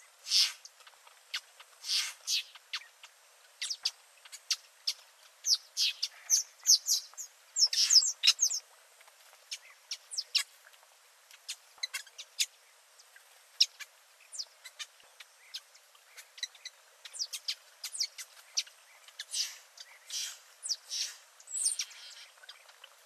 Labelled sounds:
Black-headed Weaver (Ploceus melanocephalus)